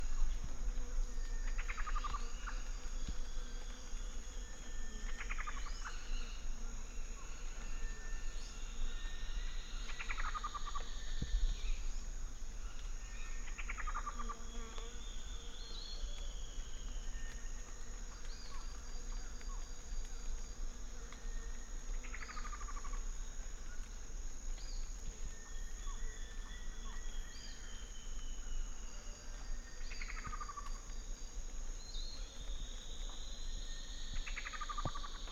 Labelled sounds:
Manu Antbird (Cercomacra manu)
- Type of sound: song
- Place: Nueva Esperanza, Federico Roman, Pando Department, Bolivia
- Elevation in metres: 150
- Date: 2021-08-29 06:38
- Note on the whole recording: Rattling song in the morning near bamboo field